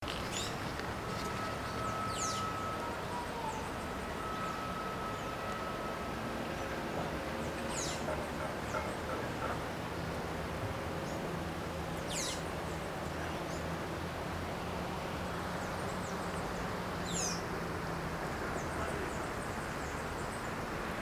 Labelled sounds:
Blue-grey Tanager (Thraupis episcopus)
- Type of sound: call
- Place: Cortijo de San José, Sabaneta, Antioquia, Colombia
- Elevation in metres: 1600
- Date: 2013-12-02 14:07